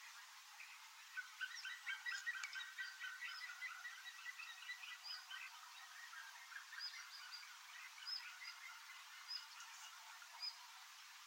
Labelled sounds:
White-tailed Eagle (Haliaeetus albicilla)
- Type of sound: call
- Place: Sikirevci, Općina Sikirevci, Brodsko-posavska županija, Croatia
- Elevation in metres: 80
- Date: 2021-08-18 17:00
- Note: HPF 1000Hz